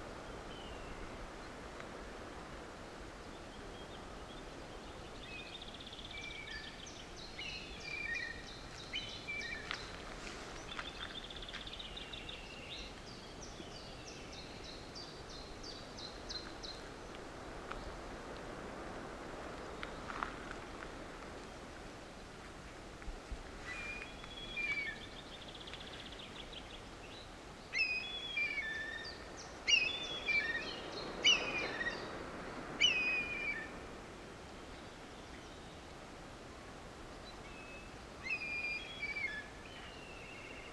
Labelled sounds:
Black Kite (Milvus migrans)
- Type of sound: flight call